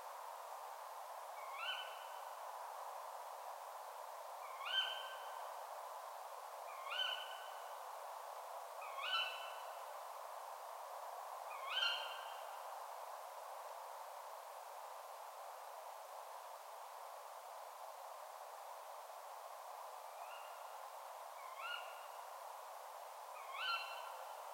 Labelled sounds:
Tawny Owl (Strix aluco)
- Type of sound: call